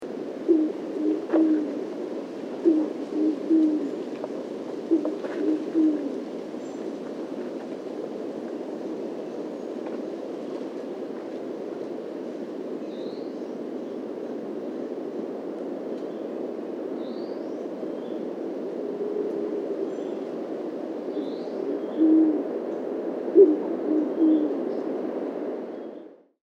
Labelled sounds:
Band-tailed Pigeon (Patagioenas fasciata)
- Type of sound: song
- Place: Volcán lakes area, Panama
- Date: 2015-03-01 9:00